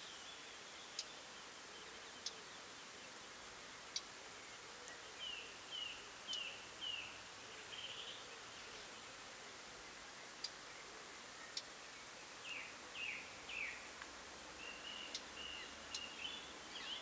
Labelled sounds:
Marsh Warbler (Acrocephalus palustris)